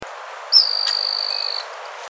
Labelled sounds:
Slender-billed Inezia (Inezia tenuirostris)
- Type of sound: song
- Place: near Barquisimeto, Lara, Venezuela
- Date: 2007-01-14 13:20
- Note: in response to playback; song given with food in mouth